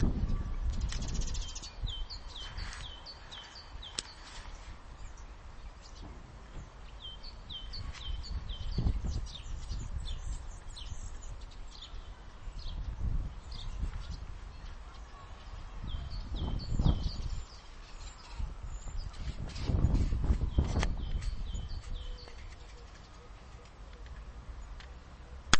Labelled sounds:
Great Tit (Parus major)
- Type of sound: song
- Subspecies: major
- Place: Tifanet. Fabryka ruchu. Bułka A. (near Kęty), Powiat oświęcimski, Małopolskie, Poland
- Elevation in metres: 280
- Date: 2021-04-07 14:31